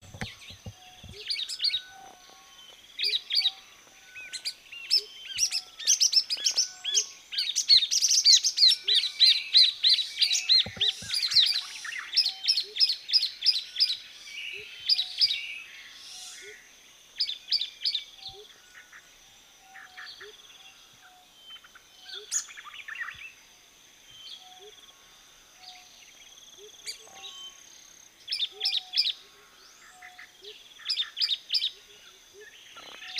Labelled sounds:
Sierra Leone Prinia (Schistolais leontica)
- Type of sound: call, song
- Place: Kouman Taingui, Dalaba, Guinea
- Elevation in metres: 1100
- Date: 2022-05-23 07:00
- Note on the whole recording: Individuals on the edge of a degraded gallery forest. Rather common species around Dalaba. At least 21 individuals were observed in a few days without looking for it specifically (including 12 in one morning from 6h00 to 9H00). Very active at this time of the year, the majority of the individuals were heard without playback. Evolves in varied dense habitats, mainly degraded